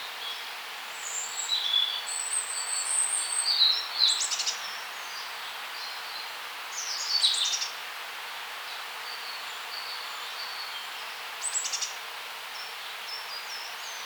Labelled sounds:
Great Tit (Parus major)